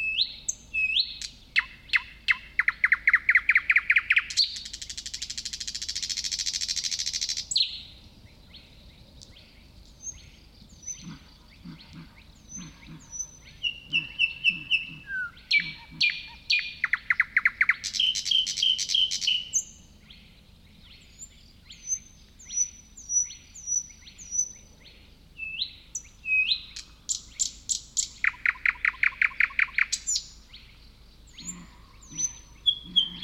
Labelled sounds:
Thrush Nightingale (Luscinia luscinia)
- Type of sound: song